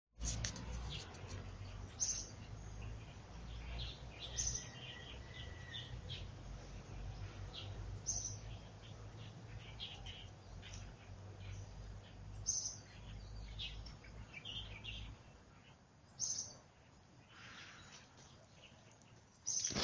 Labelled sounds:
Japanese Tit (Parus minor)
- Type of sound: call
- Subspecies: minor
- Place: 上海植物园, China
- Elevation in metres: 10
- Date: 2018-09-22 16:30